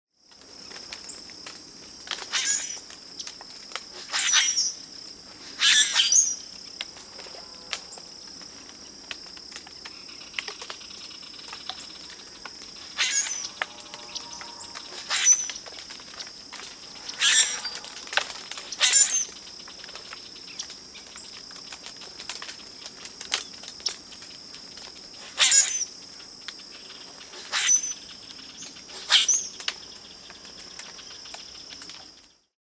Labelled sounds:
Common Grackle (Quiscalus quiscula)
- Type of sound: call
- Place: River Lakes Conservation Area near Viera, Brevard Co, Florida, United States
- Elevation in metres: 0
- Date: 2016-11-29 08:16
- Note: 15 foraging in oak tree